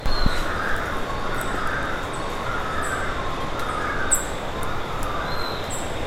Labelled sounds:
Chestnut Wood Quail (Odontophorus hyperythrus)
- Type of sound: song
- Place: SFF Otun-Quimbaya, Risaralda, Colombia
- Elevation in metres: 1900
- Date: 2018-03-30 06:50